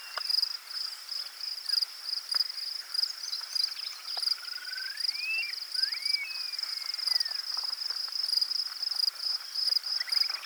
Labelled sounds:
Upland Sandpiper (Bartramia longicauda)